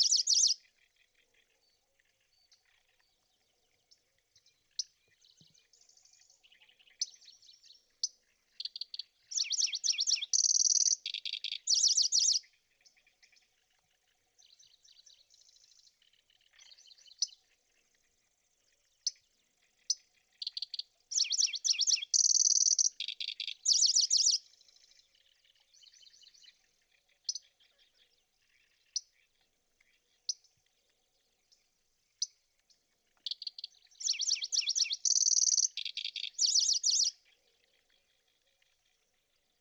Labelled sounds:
Pallas's Grasshopper Warbler (Helopsaltes certhiola)
- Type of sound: song